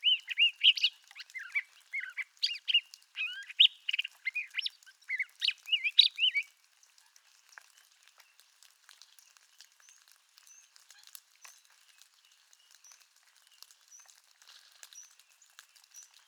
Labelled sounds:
Curve-billed Thrasher (Toxostoma curvirostre)
- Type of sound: song